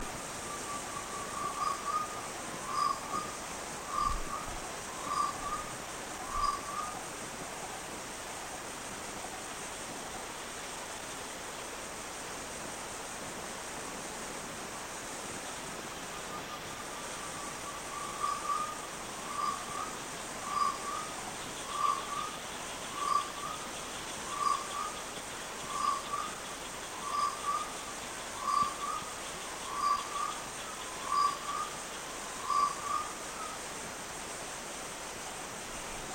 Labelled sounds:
Green-legged Partridge (Tropicoperdix chloropus)
- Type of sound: song
- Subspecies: merlini
- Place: Vu Qang, Ha Tinh Province, Vietnam
- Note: Previously published on AVoCet as AV4841. Certainty: 100%. ID determined by: not specifically indicated; recordist normally sees birds recorded and indicates if any question; similar to XC 35886 from Vietnam. GPS: Threatened Birds of Asia. Recorded 08-12 Jun 1994